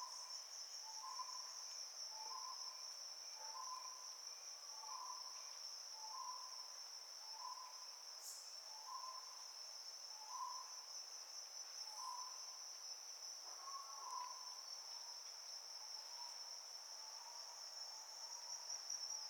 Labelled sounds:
Starred Wood Quail (Odontophorus stellatus)
- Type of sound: song